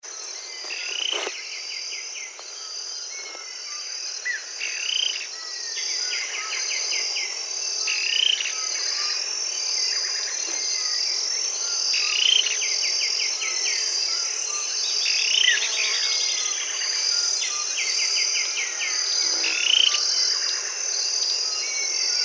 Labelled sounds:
Yellow Tyrannulet (Capsiempis flaveola)
- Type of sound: call
- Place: Ramal do Noca, Rio Branco, Acre, Brazil
- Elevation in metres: 200
- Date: 2015-07-16 05:57
- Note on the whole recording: Filtered above 350 Hz